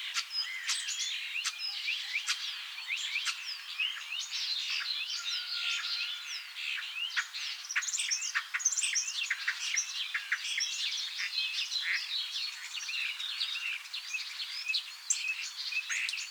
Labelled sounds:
Common Starling (Sturnus vulgaris)
- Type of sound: song